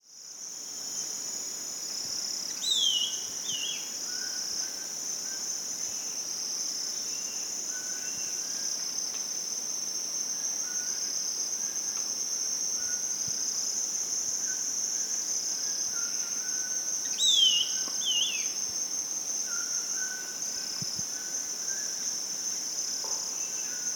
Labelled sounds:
Ringed Antpipit (Corythopis torquatus)
- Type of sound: song
- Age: adult
- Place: Cabo Frio camp -- Biological Dynamics of Forest Fragments Project, Brazil
- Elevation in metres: 130
- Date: 2018-07-01 06:33